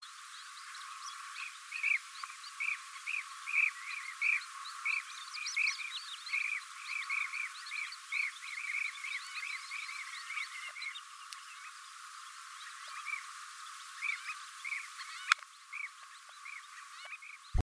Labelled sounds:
Blue-cheeked Bee-eater (Merops persicus)
- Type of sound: flight call
- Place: Kazaly District, Kyzylorda Province, Kazakhstan
- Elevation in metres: 90
- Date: 2014-05-16 06:30